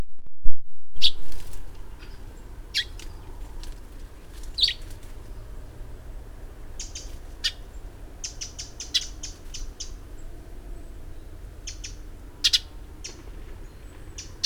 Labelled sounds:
Eurasian Tree Sparrow (Passer montanus)
- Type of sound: call
- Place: Ryedale District (near West Lutton), North Yorkshire, England, United Kingdom
- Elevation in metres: 90
- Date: 2011-11-06 08:57